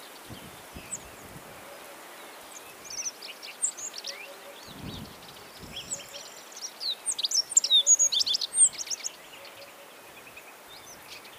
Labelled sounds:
Rock Bunting (Emberiza cia)
- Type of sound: song
- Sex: male
- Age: adult
- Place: Tierra de Barros (near Hornachos), Badajoz, Extremadura, Spain
- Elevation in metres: 600
- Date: 2020-05-09 15:00